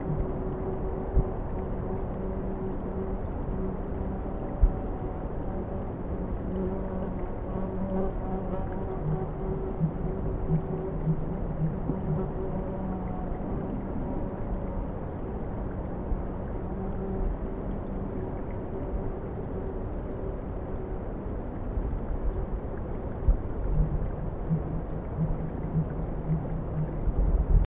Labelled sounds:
Sooty Grouse (Dendragapus fuliginosus)
- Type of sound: song